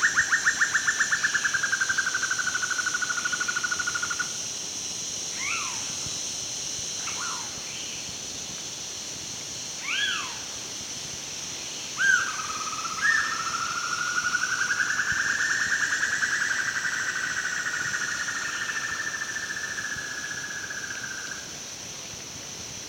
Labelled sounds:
Banded Broadbill (Eurylaimus javanicus)